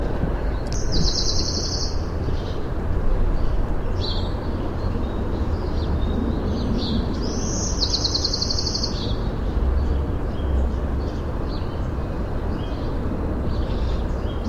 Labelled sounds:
Bewick's Wren (Thryomanes bewickii)
- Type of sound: song
- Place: Mx, Distrito Federal, Lomas de Bezares, Calle Colina, Mexico
- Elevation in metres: 2400
- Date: 2016-03-02 07:30